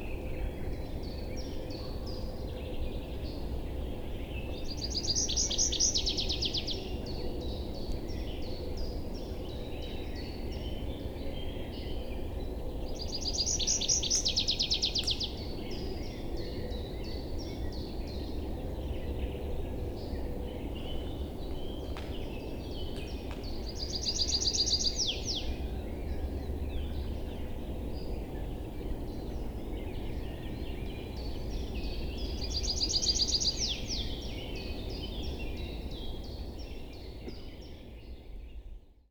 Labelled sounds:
Tree Pipit (Anthus trivialis)
- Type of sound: song